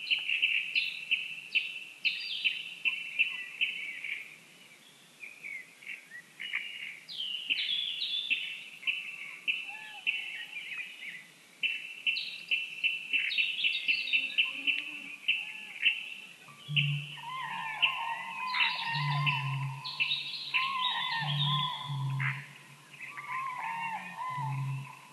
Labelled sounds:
Water Rail (Rallus aquaticus)
- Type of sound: song